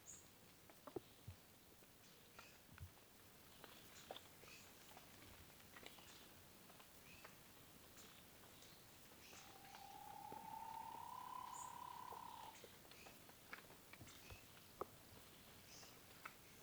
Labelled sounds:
White-breasted Tapaculo (Eleoscytalopus indigoticus)
- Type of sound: song
- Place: Corupá, Santa Catarina, Brazil
- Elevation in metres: 480
- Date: 2018-10-06 08:30